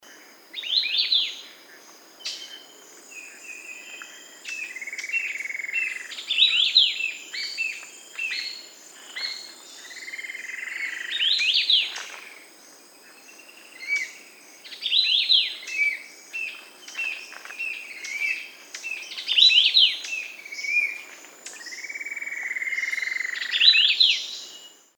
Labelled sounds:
Dusky-capped Greenlet (Pachysylvia hypoxantha)
- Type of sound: song
- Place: São Gabriel da Cachoeira, Amazonas, Brazil
- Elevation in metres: 70
- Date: 2004-08-05 7:53